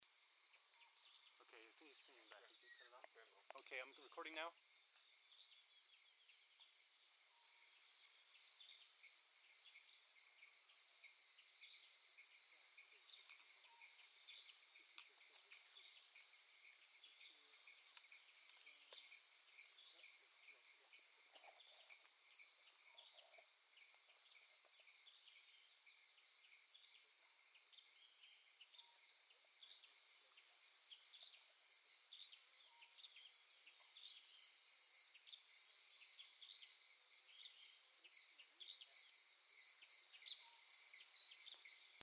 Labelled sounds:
Common Sunbird-Asity (Neodrepanis coruscans)
- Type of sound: call
- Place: Vohiparara trail, Ranomafana NP, Fianarantsoa Prov., Madagascar
- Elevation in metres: 1200
- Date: 2008-11-18 08:20
- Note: calls of pair in response to playback